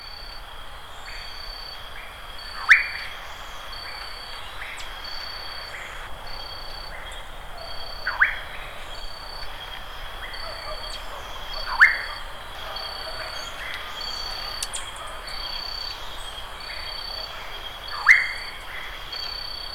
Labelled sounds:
Whiskered Wren (Pheugopedius mystacalis)
- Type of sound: call
- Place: La Azulita road, Merida, Venezuela
- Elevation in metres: 1200
- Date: 1995-02-26 09:00
- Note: ID certainty 100%. (Archiv. tape 15 side A track 43 seq. A)